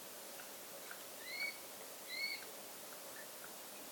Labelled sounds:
Little Grebe (Tachybaptus ruficollis)
- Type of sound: nocturnal flight call
- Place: Nijmegen, Nijmegen, Gelderland, Netherlands
- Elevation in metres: 30
- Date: 2020-06-19 00:20